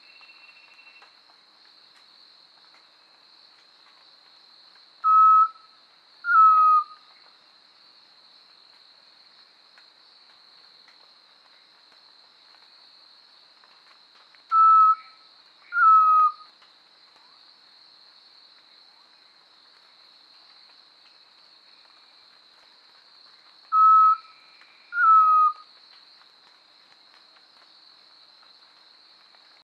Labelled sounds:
Mindanao Scops Owl (Otus mirus)
- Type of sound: song